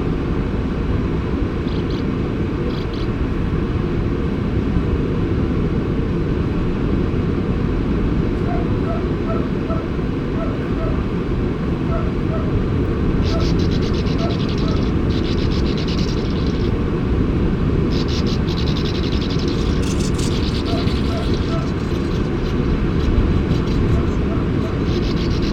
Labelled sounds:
Sand Martin (Riparia riparia)